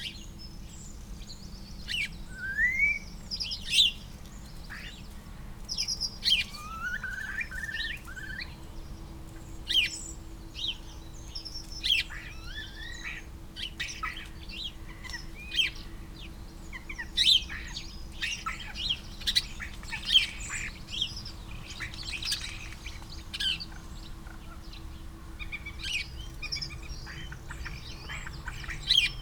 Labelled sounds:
Common Starling (Sturnus vulgaris)